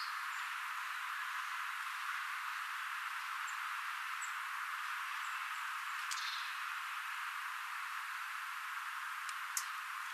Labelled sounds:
Eurasian Blue Tit (Cyanistes caeruleus)
- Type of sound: call